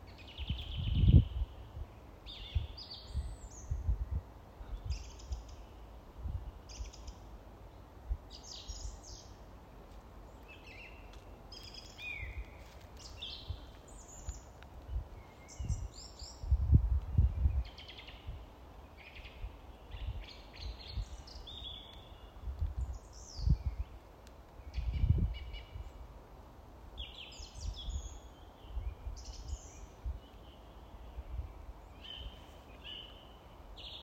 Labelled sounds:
Song Thrush (Turdus philomelos)
- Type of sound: song